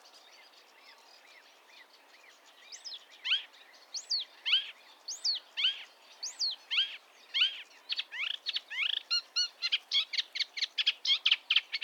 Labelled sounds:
Eurasian Reed Warbler (Acrocephalus scirpaceus)
- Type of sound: song
- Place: Hässlö, Västerås, Sweden
- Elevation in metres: 10
- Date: 2015-06-05 03:09